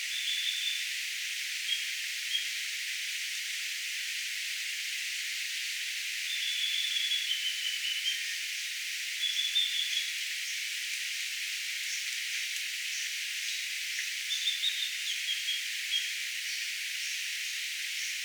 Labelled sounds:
Sharpe's Akalat (Sheppardia sharpei)
- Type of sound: song